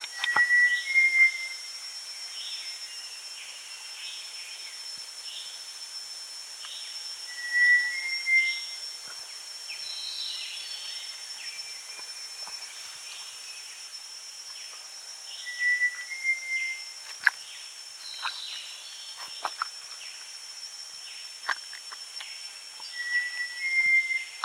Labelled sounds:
Bornean Wren-Babbler (Ptilocichla leucogrammica)
- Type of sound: song
- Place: Danum Valley Field Centre, Danum Valley, Sabah, Borneo, Malaysia
- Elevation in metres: 600
- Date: 2009-07-19 10:00